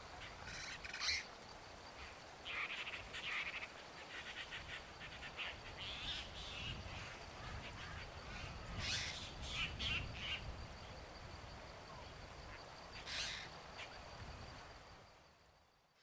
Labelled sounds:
Long-tailed Glossy Starling (Lamprotornis caudatus)
- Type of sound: song
- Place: Karfiguela, Comoé, Burkina Faso
- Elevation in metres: 280
- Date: 2017-07-02 10:00